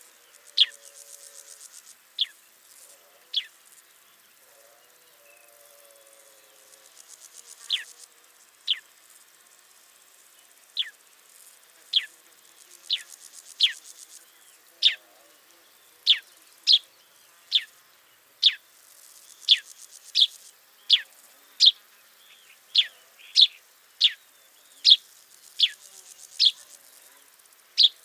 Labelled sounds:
Eurasian Tree Sparrow (Passer montanus)
- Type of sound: call